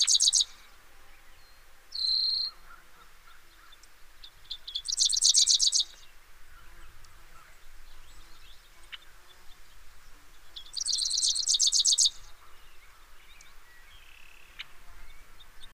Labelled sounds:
Dickcissel (Spiza americana)
- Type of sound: song